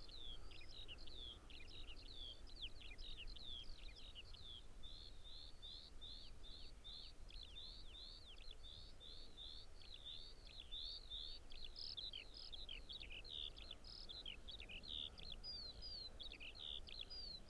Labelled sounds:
Eurasian Skylark (Alauda arvensis)
- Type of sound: song